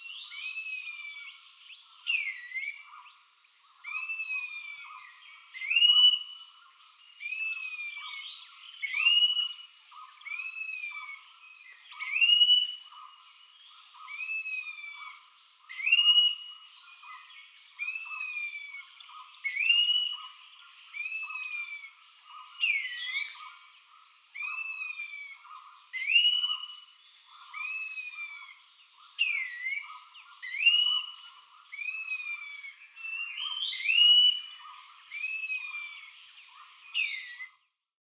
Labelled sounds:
Streaked Wren-Babbler (Gypsophila brevicaudata)
- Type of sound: song